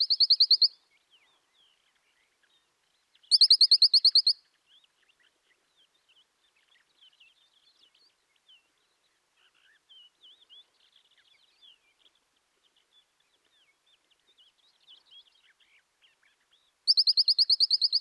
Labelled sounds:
Pleske's Ground Jay (Podoces pleskei)